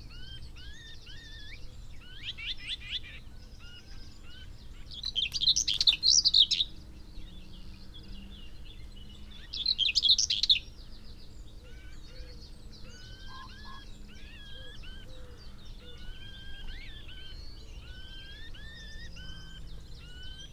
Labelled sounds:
Common Whitethroat (Curruca communis)
- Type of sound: song